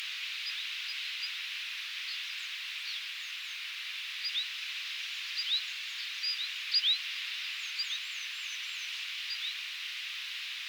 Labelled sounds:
Eurasian Siskin (Spinus spinus)
- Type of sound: call
- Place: Baikal Ringing Station, Tankhoy, Irkutsk, Russian Federation
- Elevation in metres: 440
- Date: 2018-05-18 05:25